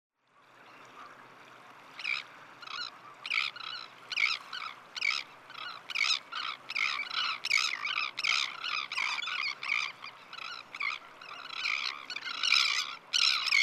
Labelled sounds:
Elegant Tern (Thalasseus elegans)
- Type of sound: call, flight call
- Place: J Street Marina, Chula Vista, San Diego Co, California, United States
- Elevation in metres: 0
- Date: 2019-07-12 06:47
- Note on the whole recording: many present, most calling here came from a pair in a flock on the bay shore, the pair flew around and called more at end of recording